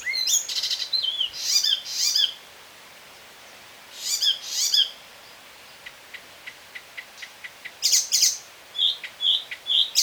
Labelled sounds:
Icterine Warbler (Hippolais icterina)
- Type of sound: song